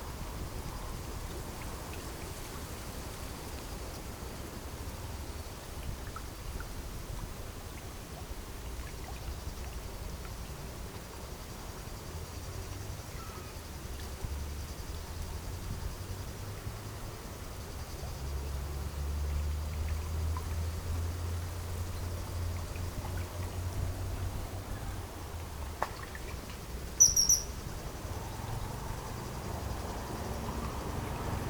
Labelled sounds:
Common Kingfisher (Alcedo atthis)
- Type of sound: call